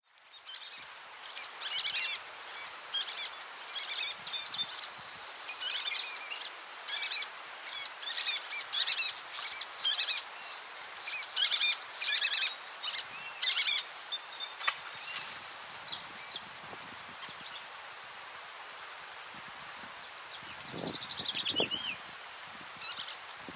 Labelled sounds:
Least Tern (Sternula antillarum)
- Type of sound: LETE diving into water, call
- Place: Richmond, Alameda County, California, United States
- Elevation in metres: 0
- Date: 2019-05-06 13:00
- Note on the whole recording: Up to three LETE foraging over a calm water cove on the SF Bay. Recorded with iPhone, edited in Audacity with high pass filter and normalized